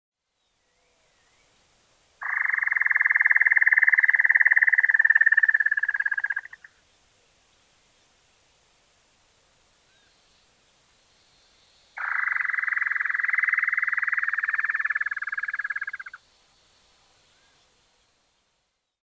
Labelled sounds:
Great Antshrike (Taraba major)
- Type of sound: song
- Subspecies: major
- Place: San Javier, Santa Fe, Argentina
- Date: 2005-03-11